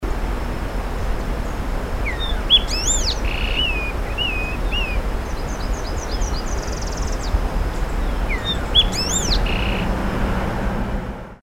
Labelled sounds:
Bronze-green Euphonia (Euphonia mesochrysa)
- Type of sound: song
- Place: Morona-Santiago: 1 km E Chigüinda, Ecuador
- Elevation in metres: 1900
- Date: 2022-02-23 07:35